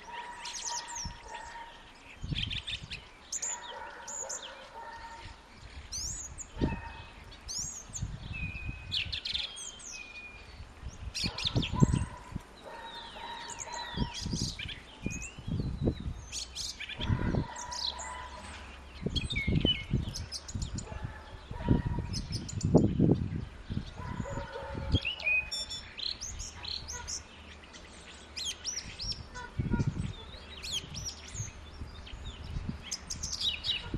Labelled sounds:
Song Thrush (Turdus philomelos)
- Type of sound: song